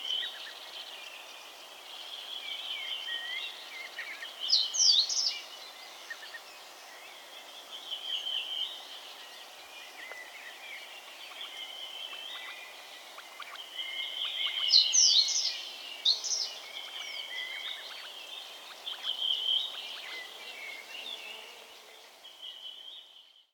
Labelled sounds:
Common Quail (Coturnix coturnix)
- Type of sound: song